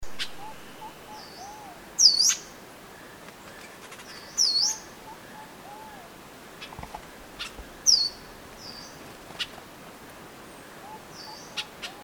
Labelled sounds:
Crimson-collared Tanager (Ramphocelus sanguinolentus)
- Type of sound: call
- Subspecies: apricus
- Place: San Gerardo Biological Station, Guanacaste, Costa Rica
- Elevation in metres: 1200
- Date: 2019-02-08